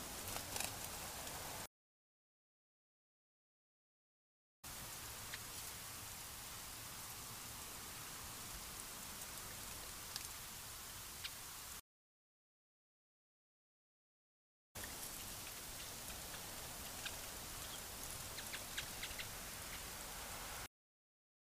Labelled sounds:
Brambling (Fringilla montifringilla)
- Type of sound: call